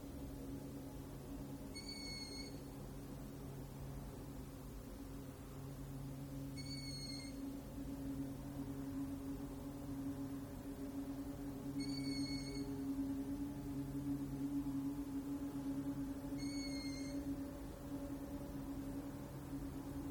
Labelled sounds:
Long-eared Owl (Asio otus)
- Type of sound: begging call
- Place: Region Hannover (near Uetze), Niedersachsen, Germany
- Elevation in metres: 60
- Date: 2021-06-10 23:21
- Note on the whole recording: Tascam DR-05X – recording not modified. House gardens. Adult bird was seen flying around